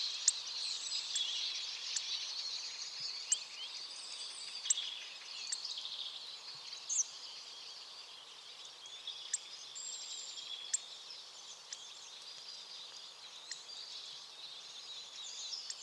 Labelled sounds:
Hawfinch (Coccothraustes coccothraustes)
- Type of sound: call, flight call
- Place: Arbonne-la-Forêt, Seine-et-Marne, Île-de-France, France
- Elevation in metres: 80
- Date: 2021-01-31 08:00